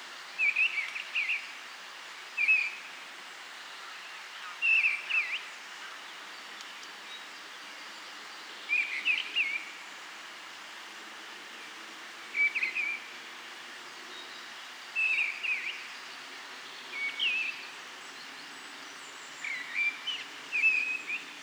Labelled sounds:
Mistle Thrush (Turdus viscivorus)
- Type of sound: song
- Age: adult
- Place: Forest NW Eckenhagen, Germany
- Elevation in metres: 340
- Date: 2023-02-22 09:55